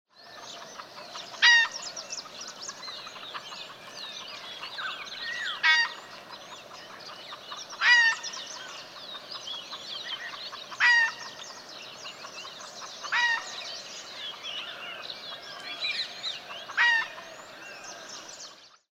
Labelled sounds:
Red Junglefowl (Gallus gallus)
- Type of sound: call
- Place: Rishikesh canal road, India
- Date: 2019-04-20 06:00